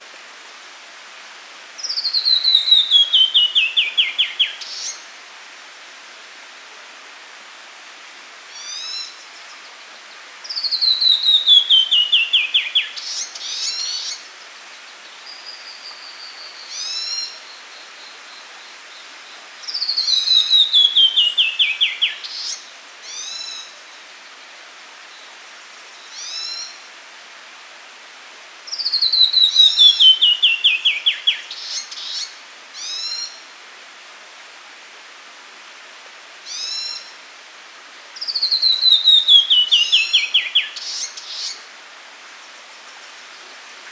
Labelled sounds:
Canyon Wren (Catherpes mexicanus)
- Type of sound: song
- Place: Km 260 on Hwy 16 to Yecora, Sonora, Mexico
- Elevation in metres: 1700
- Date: 2015-08-15 10:10